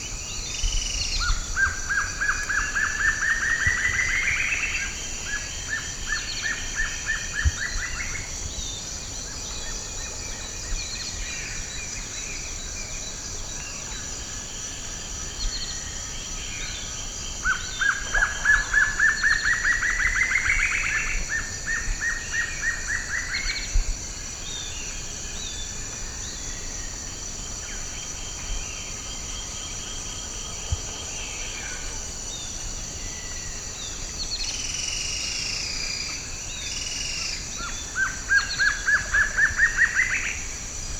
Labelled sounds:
Black-crested Antshrike (Sakesphorus canadensis)
- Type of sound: song
- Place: Anavilhanas Archipelago, Amazonas, Brazil
- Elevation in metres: 10
- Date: 2016-05-14 07:00